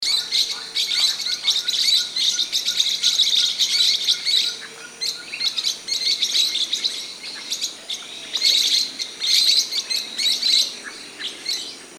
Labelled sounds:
Mexican Parrotlet (Forpus cyanopygius)
- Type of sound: flight call
- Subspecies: cyanopygius
- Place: Camino Singayta, San Blas, Nayarit, Mexico
- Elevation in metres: 20
- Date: 2015-04-11 08:27
- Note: Calls from a group